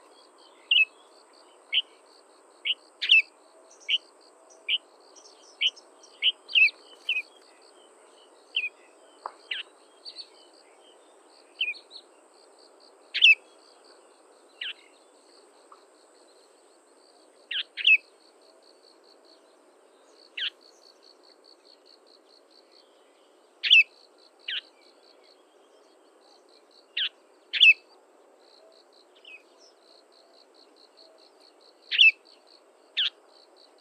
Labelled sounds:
Sooty-headed Bulbul (Pycnonotus aurigaster)
- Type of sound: call
- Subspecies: chrysorrhoides
- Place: Long Valley, New Territories, Hong Kong, China
- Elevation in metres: 20
- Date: 2020-11-26 08:30
- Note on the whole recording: Three birds in wet and dry agricultural area. 8dB NR, 12 dB HP 600Hz